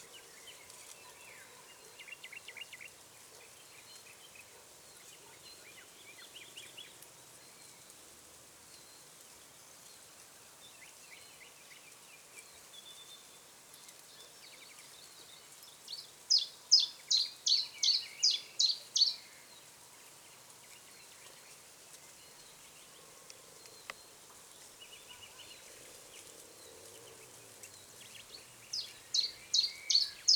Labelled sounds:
Common Chiffchaff (Phylloscopus collybita)
- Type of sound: song